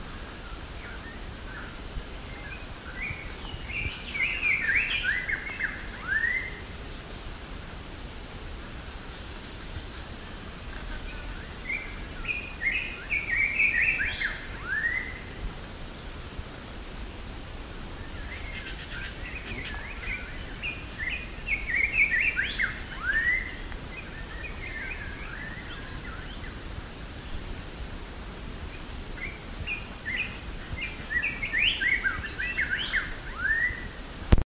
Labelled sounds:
Crimson-collared Grosbeak (Rhodothraupis celaeno)
- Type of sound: song